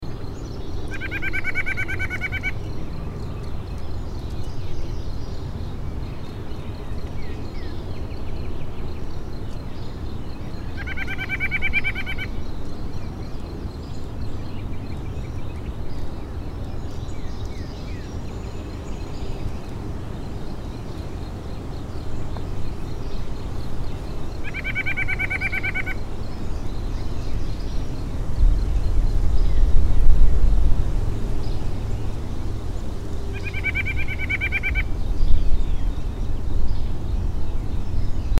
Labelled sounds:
White-breasted Nuthatch (Sitta carolinensis)
- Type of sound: song
- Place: Prairie Center (near Olathe), Johnson County, Kansas, United States
- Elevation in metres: 300
- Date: 2017-05-15 07:20
- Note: Songs from bird tracking up and around tree limbs near the trail